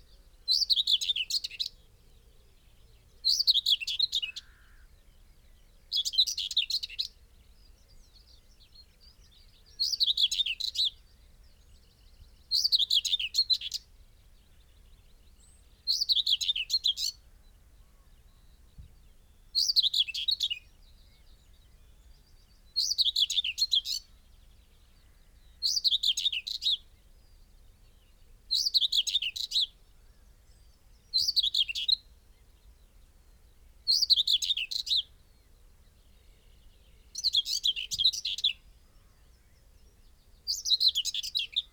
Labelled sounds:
Common Whitethroat (Curruca communis)
- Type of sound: song